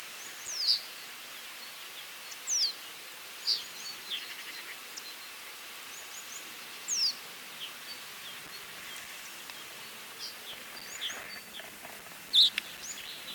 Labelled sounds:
Common Reed Bunting (Emberiza schoeniclus)
- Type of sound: call, flight call
- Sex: male
- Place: Rodersdorf, Dorneck, Solothurn, Switzerland
- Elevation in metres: 360
- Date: 2018-03-03 16:30